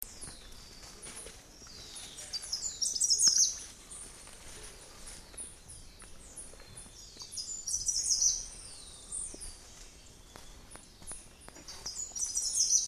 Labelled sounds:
White-lored Warbler (Myiothlypis conspicillata)
- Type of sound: song
- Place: RNA El Dorado, Sierra de Santa Marta, Magdalena, Colombia
- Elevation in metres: 1800
- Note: With apologies for interference on speakers by phone